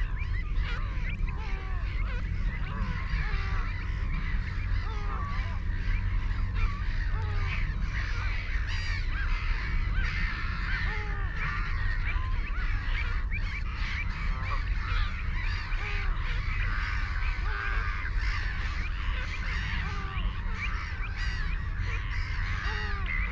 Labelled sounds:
Black-headed Gull (Chroicocephalus ridibundus)
- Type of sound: call